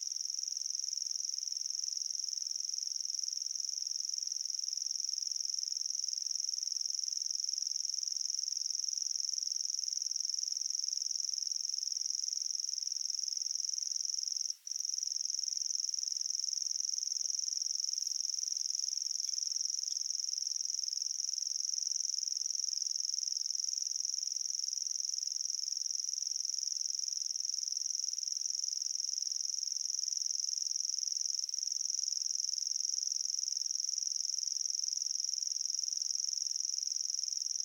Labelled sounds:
Common Grasshopper Warbler (Locustella naevia)
- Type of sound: song